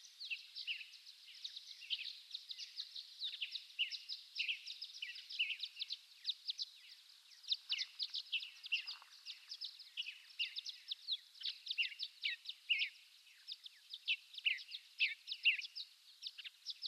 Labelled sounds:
Western Bluebird (Sialia mexicana)
- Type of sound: dawn song